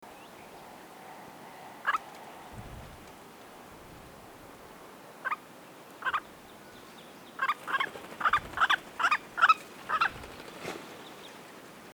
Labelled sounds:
Slender-billed Starling (Onychognathus tenuirostris)
- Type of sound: flight call
- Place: Lembus Forest, Elgeyo-Marakwet County, Kenya
- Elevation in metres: 2700
- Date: 2020-03-11 07:40